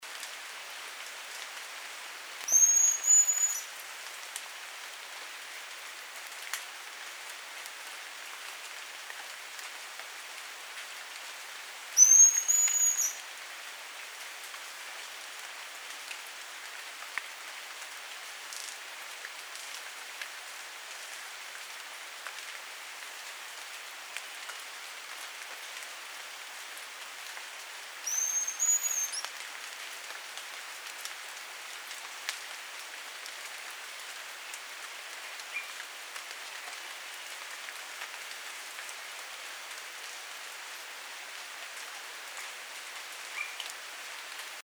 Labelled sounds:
Bronze-olive Pygmy Tyrant (Pseudotriccus pelzelni)
- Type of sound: song
- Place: Fundo Alto Nieva, San Martin dept, Peru
- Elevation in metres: 1900
- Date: 2015-07-26 10:00